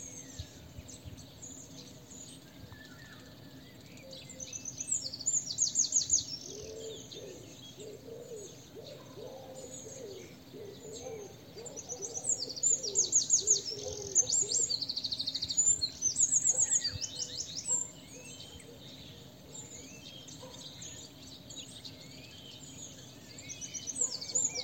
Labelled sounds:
Eurasian Wren (Troglodytes troglodytes)
- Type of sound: song